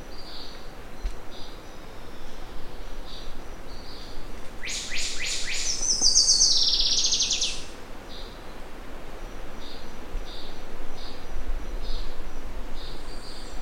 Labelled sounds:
Adelaide's Warbler (Setophaga adelaidae)
- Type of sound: song